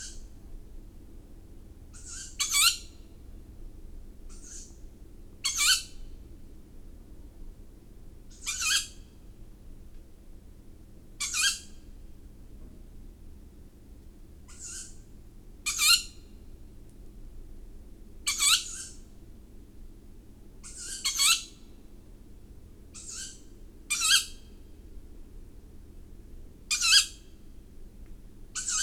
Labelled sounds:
Tawny Owl (Strix aluco)
- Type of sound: call
- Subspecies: sylvatica
- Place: Ryedale District (near Helperthorpe), North Yorkshire, England, United Kingdom
- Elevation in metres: 80
- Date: 2012-08-03 23:31